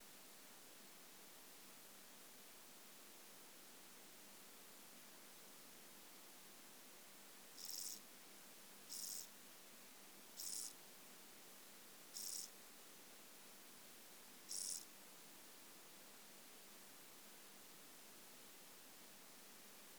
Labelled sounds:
Field Grasshopper (Chorthippus brunneus)
- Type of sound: calling song
- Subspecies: brunneus
- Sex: male
- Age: adult
- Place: Ticino, über Bosco/Gurin, Switzerland
- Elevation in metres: 1500
- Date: 1991-09-22
- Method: studio recording